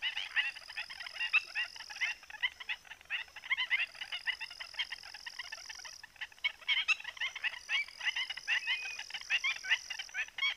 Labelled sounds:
Black-winged Stilt (Himantopus himantopus)